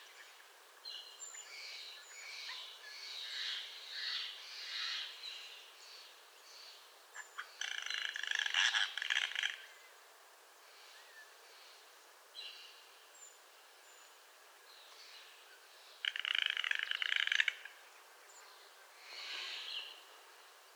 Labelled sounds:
Steller's Jay (Cyanocitta stelleri)
- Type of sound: call